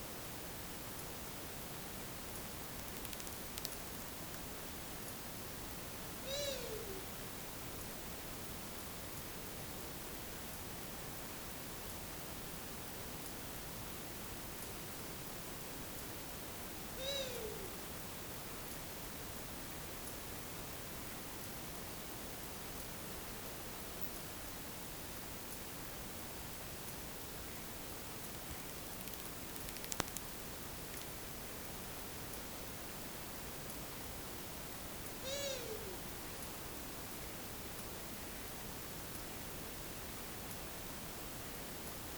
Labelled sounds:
Long-eared Owl (Asio otus)
- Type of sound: song